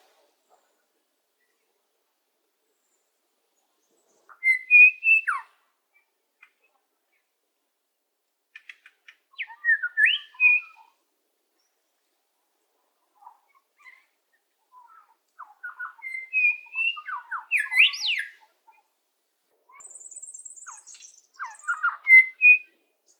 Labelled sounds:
Grey Shrikethrush (Colluricincla harmonica)
- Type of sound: song
- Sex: male
- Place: Deep Creek, Yankalilla, South Australia, Australia
- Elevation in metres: 220
- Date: 2022-09-04 10:00
- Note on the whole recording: Gear: iPhone 12 pro and a recorder pro app. Rode NTG Video Mic connected via a SC 19 cable. Boom pole 1.8 m telescopic. Post Production : Noise Reduction: 12db Sensitivity 6.00 Frequency smoothing level 3 Normalize: -3db Highpass filter: 3db reduction at 400hrtz A singing adult while perched in the open on a dead twig about ten meters above ground